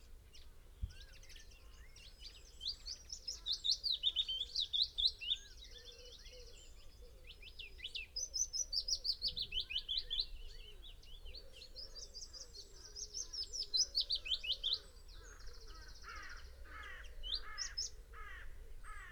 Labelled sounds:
Willow Warbler (Phylloscopus trochilus)
- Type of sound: call, song
- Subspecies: trochilus
- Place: Ryedale District, (near West Lutton), North Yorkshire, England, United Kingdom
- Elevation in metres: 100
- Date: 2020-04-11 06:33